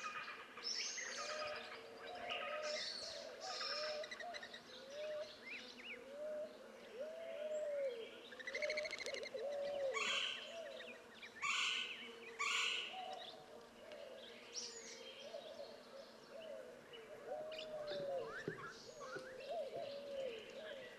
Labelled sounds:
Red-billed Pigeon (Patagioenas flavirostris)
- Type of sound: song